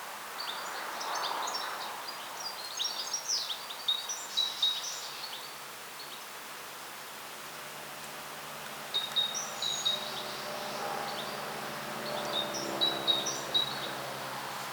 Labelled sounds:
Great Tit (Parus major)
- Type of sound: call, song
- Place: Conceição de Tavira, Tavira, Faro, Portugal
- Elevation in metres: 40
- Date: 2019-04-22 10:07